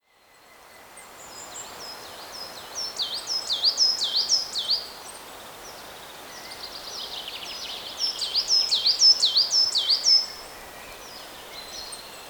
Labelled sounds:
Coal Tit (Periparus ater)
- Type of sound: song
- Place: Gmina Suszec, pszczyński, śląskie, Poland
- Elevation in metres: 280
- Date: 2019-03-17 09:00
- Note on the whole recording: Mixed forest, high pass filter 2000 Hz, ZOOM H1n